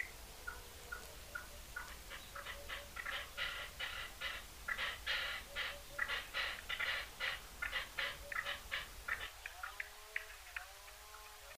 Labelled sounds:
Red-legged Partridge (Alectoris rufa)
- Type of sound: song